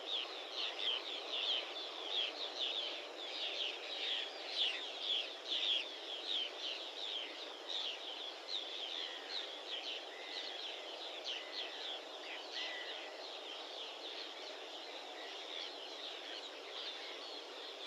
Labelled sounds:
Whiskered Tern (Chlidonias hybrida)